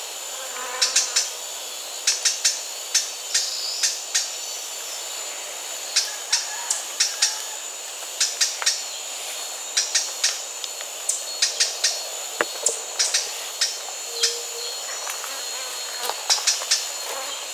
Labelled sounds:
Antioquia Wren (Thryophilus sernai)
- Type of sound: song
- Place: Antioquia: below Méjico, Colombia
- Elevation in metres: 3000
- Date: 2020-01-25 08:00
- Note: same ind. as XC523346